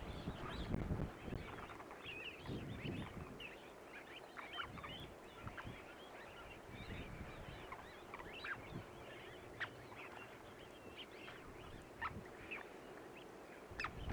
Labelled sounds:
Dunlin (Calidris alpina)